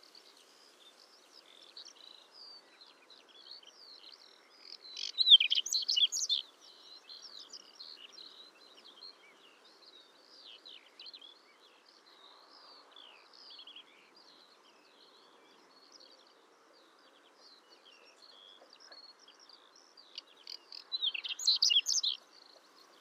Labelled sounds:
Whinchat (Saxicola rubetra)
- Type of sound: song